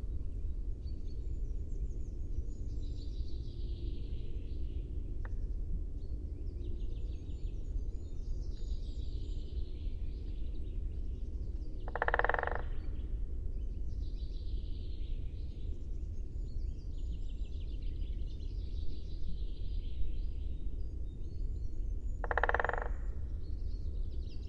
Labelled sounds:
Great Spotted Woodpecker (Dendrocopos major)
- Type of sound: drumming